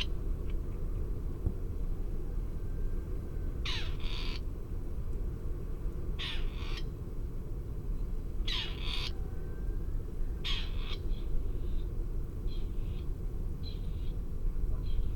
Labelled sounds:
Grey Partridge (Perdix perdix)
- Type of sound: call